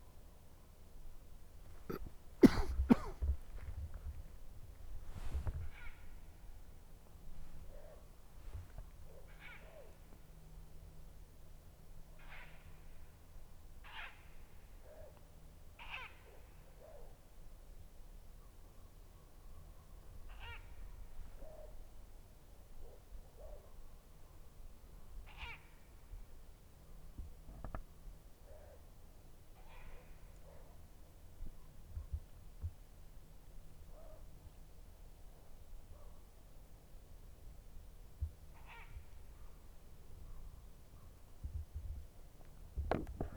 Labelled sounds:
Ural Owl (Strix uralensis)
- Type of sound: call